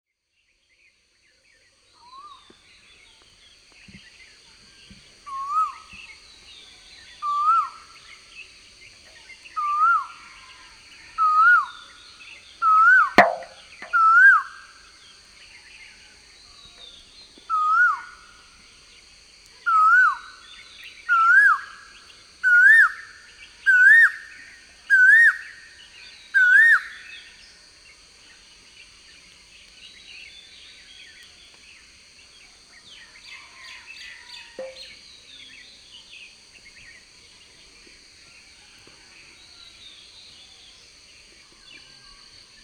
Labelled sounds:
Asian Koel (Eudynamys scolopaceus)
- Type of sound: song
- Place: Buxa, India
- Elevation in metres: 160
- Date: 2003-04-27